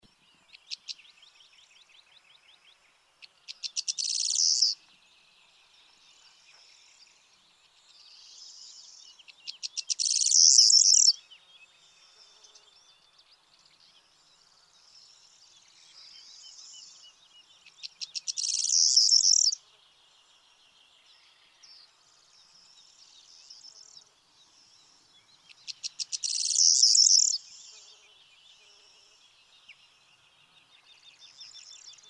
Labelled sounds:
Corn Bunting (Emberiza calandra)
- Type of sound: song
- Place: Rubió, L'Anoia, Catalunya, Spain
- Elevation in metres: 440
- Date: 2019-04-30 09:00